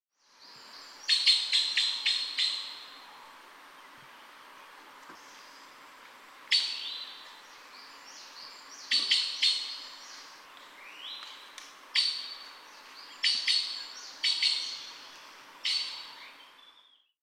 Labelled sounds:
Red-billed Blue Magpie (Urocissa erythroryncha)